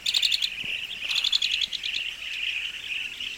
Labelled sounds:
Asian Green Bee-eater (Merops orientalis)
- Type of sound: call, flight call
- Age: adult
- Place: eBird hotspot Hat Chao Samran--Hwy. 3177 Ricefields & Marshes, Chang Wat Phetchaburi, Thailand
- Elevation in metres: 0
- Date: 2020-01-05 11:00
- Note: Recorded with my ZOOM H5 handy recorder. High Pass Filter with Audacity applied Visit a site with hundreds of nesting Blue-tailed Bee-eater. They were everywhere and I was surprised to see this Green Bee-eater landing in the bush 1,5 meters from me. The bird was not scared and I could get both pictures and a sound recording. First sound is when sitting and then the last call is in flight when the bird take off